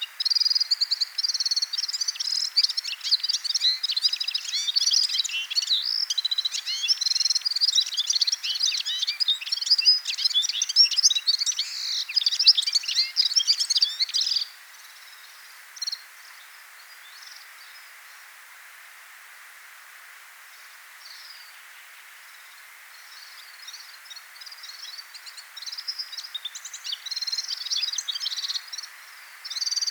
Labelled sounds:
Red-fronted Serin (Serinus pusillus)